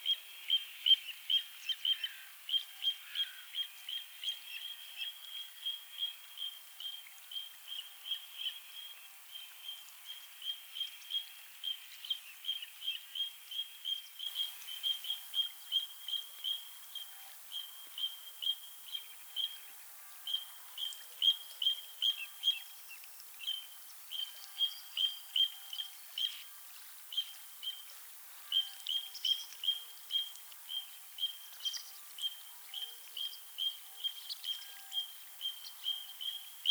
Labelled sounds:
Little Ringed Plover (Charadrius dubius)